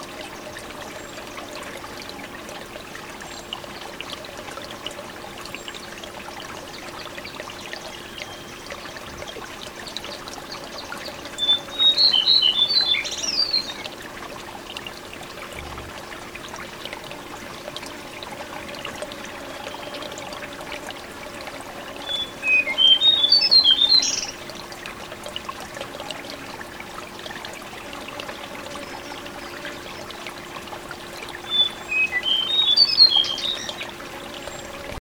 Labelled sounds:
Lesser Shortwing (Brachypteryx leucophris)
- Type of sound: subsong